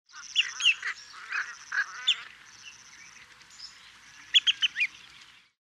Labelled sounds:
Marsh Sandpiper (Tringa stagnatilis)
- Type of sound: call
- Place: Lake Awassa, Ethiopia
- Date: 2015-12-16 18:00